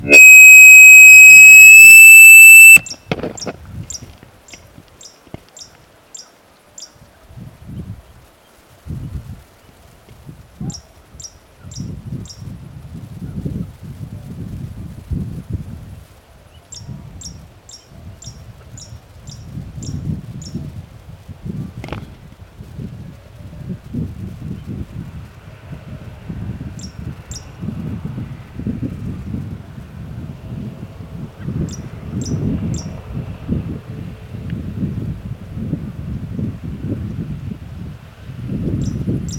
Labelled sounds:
Sparkling Violetear (Colibri coruscans)
- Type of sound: call
- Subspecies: coruscans
- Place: Sendamal, Celendín, Cajamarca, Peru
- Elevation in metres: 3400
- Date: 2017-06-29 11:00